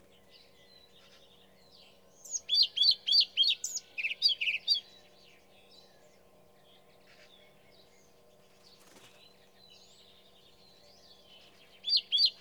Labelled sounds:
European Pied Flycatcher (Ficedula hypoleuca)
- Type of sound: song